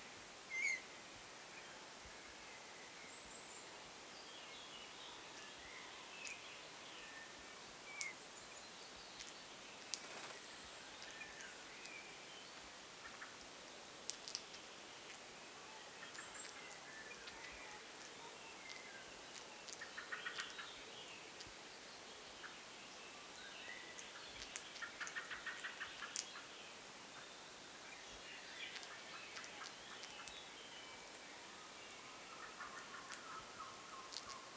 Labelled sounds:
Azores Bullfinch (Pyrrhula murina)
- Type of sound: call